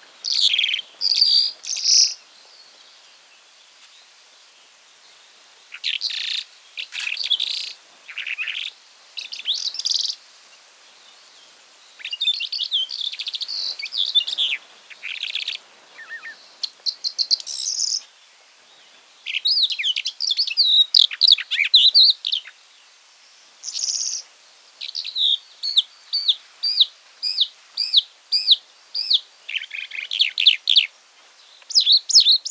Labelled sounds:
Calandra Lark (Melanocorypha calandra)
- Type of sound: song